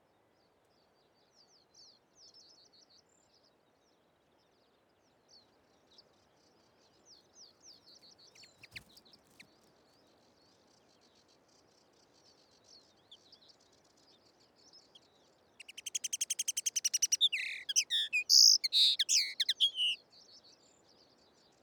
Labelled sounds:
Common Linnet (Linaria cannabina)
- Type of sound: song